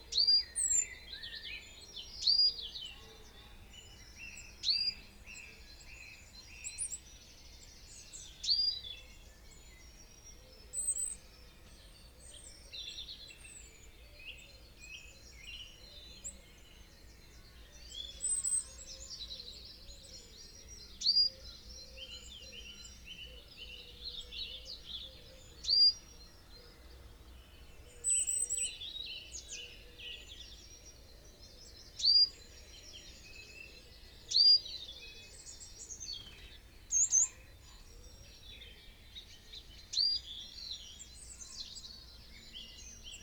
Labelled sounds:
Coal Tit (Periparus ater)
- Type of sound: call